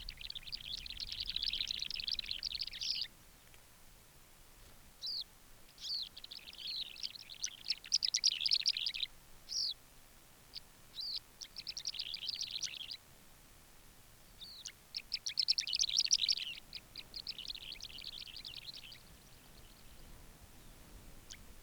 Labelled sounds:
Mediterranean Short-toed Lark (Alaudala rufescens)